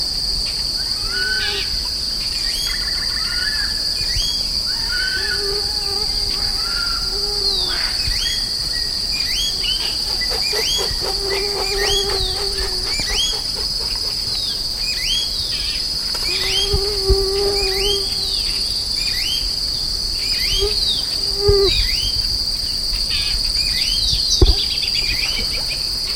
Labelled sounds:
Green-backed Becard (Pachyramphus viridis)
- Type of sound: call
- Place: Pilcomayo, Formosa, Argentina
- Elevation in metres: 80
- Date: 2018-04-17 08:00